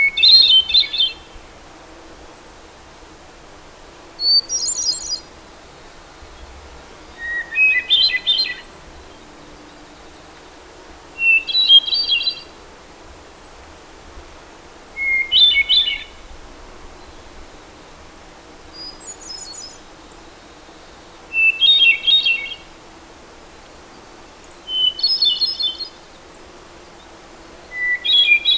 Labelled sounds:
Hermit Thrush (Catharus guttatus)
- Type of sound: song